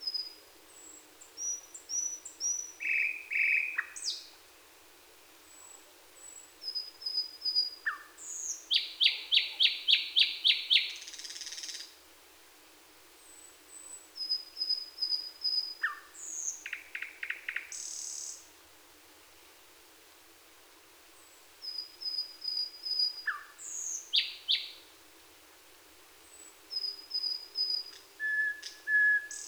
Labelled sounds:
Thrush Nightingale (Luscinia luscinia)
- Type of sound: song